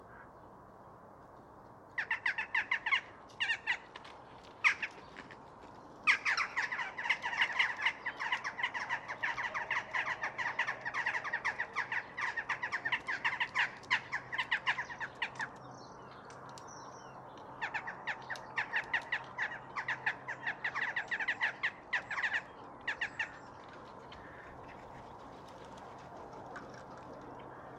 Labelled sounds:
Western Jackdaw (Coloeus monedula)
- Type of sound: song
- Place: Glendoyne, Wexford, County Wexford, Ireland
- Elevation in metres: 30
- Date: 2022-12-12 08:00